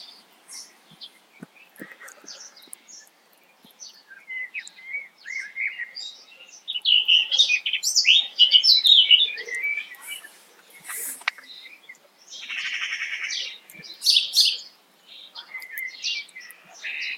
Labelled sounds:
Eurasian Magpie (Pica pica)
- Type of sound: call